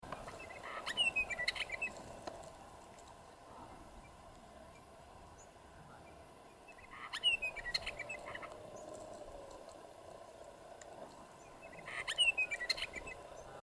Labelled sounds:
Taiwan Bullfinch (Pyrrhula owstoni)
- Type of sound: song
- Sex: female
- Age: adult
- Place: Taiwan, Nantou County, Taiwan Province
- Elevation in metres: 3300
- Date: 2020-07-23 16:00